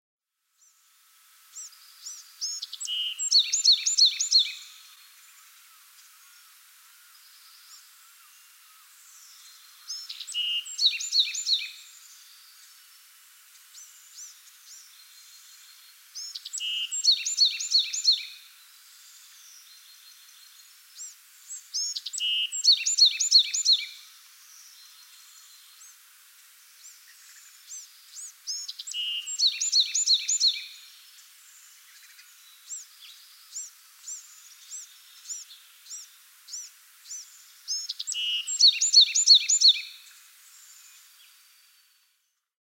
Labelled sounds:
Bewick's Wren (Thryomanes bewickii)
- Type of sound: song
- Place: Alaksen Wildlife Refuge, Delta, Greater Vancouver, British Columbia, Canada
- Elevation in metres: 0
- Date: 2015-03-07 09:00